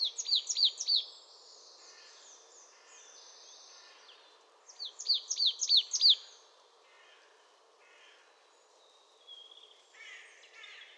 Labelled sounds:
Marsh Tit (Poecile palustris)